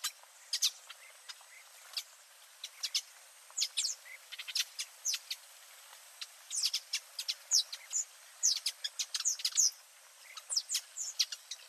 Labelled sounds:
Black-headed Weaver (Ploceus melanocephalus)